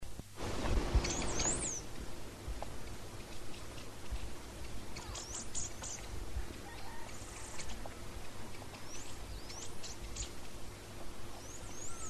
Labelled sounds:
Grey-winged Inca Finch (Incaspiza ortizi)
- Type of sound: song
- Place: rd to Chuquibamba, Maranon Valley, Peru
- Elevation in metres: 1800
- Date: 2006-06-21 08:00